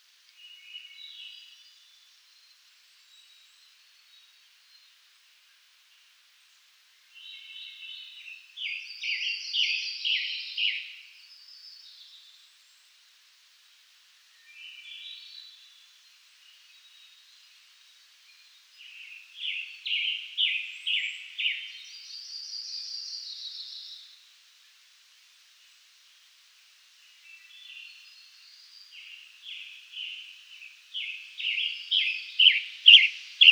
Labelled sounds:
Western Tanager (Piranga ludoviciana)
- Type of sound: song